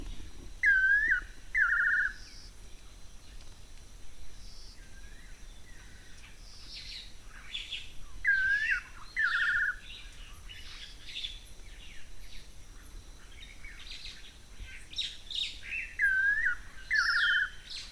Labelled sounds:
Black-shouldered Nightjar (Caprimulgus nigriscapularis)
- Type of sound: song
- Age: adult
- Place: Nyabushozi (near Village), Kiruhura, Western Region, Uganda
- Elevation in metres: 1300
- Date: 2005-11-17 05:00
- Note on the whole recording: No modification. This song was heard from the lodge, and the bird was attracted closer with playback. Wooded savannah